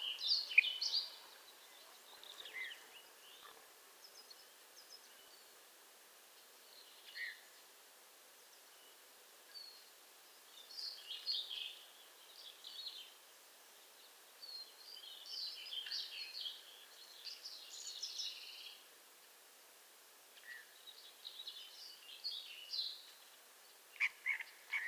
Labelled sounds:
Ash-throated Flycatcher (Myiarchus cinerascens)